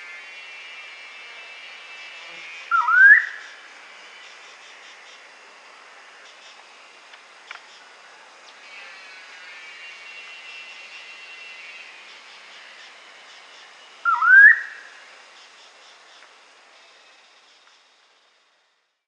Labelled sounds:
Blue-naped Pitta (Hydrornis nipalensis)
- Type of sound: song